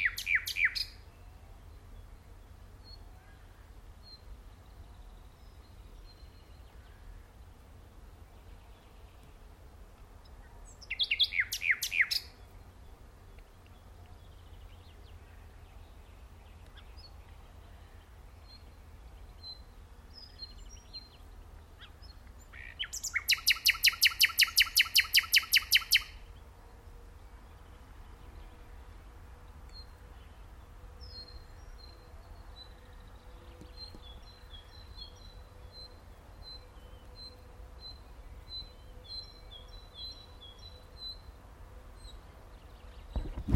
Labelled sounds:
Common Nightingale (Luscinia megarhynchos)
- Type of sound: song